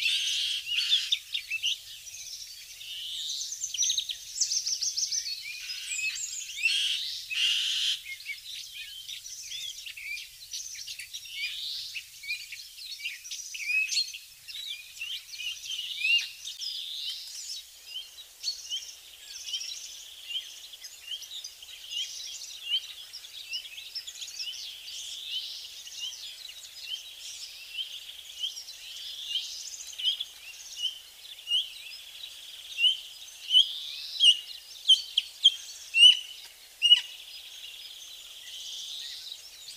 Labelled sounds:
Black-winged Kite (Elanus caeruleus)